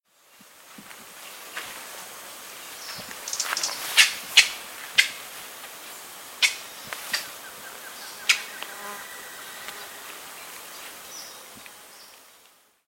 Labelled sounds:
Striated Heron (Butorides striata)
- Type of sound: flight call
- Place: Kourou, Guatemala, French Guiana
- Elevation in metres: 10
- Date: 2019-11-07 10:30